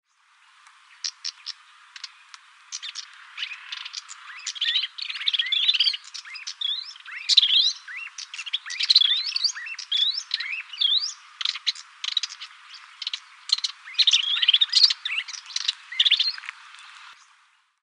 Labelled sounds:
Hunter's Cisticola (Cisticola hunteri)
- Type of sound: song
- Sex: female, male
- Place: Bama Forest, Kikuyu, Kenya
- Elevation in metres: 2100
- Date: 2015-10-23 09:45